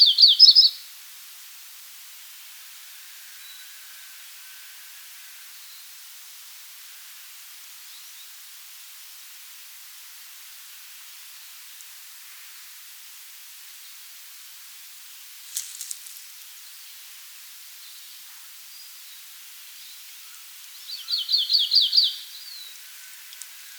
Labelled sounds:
Audubon's Warbler (Setophaga auduboni)
- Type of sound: song